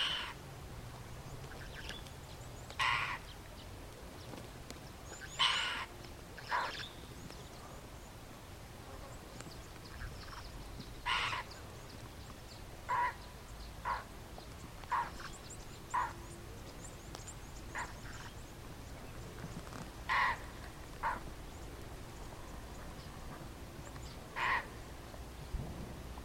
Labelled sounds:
Abyssinian Roller (Coracias abyssinicus)